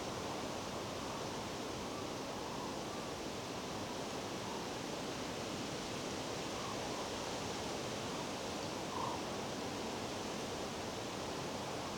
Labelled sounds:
Common Crane (Grus grus)
- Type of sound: flight call, nocturnal flight call
- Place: Les Molières, Essonne, Île-de-France, France
- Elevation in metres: 170
- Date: 2021-02-14 22:30
- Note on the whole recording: Migrant birds